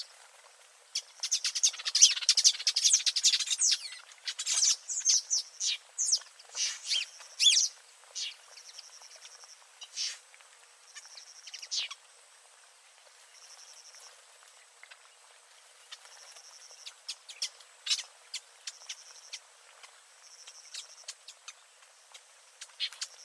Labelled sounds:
Black-headed Weaver (Ploceus melanocephalus)